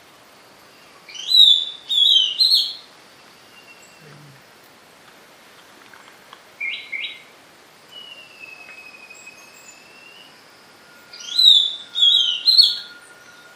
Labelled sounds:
Ringed Antpipit (Corythopis torquatus)
- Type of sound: song
- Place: Araguaína, State of Tocantins Campus UFT, Brazil
- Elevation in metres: 260
- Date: 2019-07-18 6:54